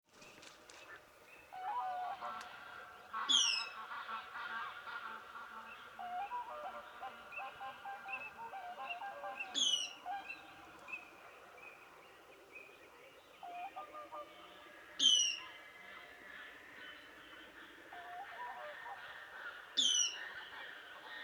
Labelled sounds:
Water Rail (Rallus aquaticus)
- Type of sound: call
- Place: Ryholm, Västergötland, Sweden
- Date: 2009-04-23